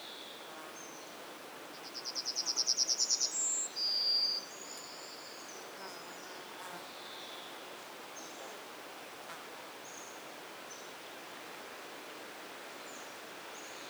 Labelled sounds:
Yellowhammer (Emberiza citrinella)
- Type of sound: song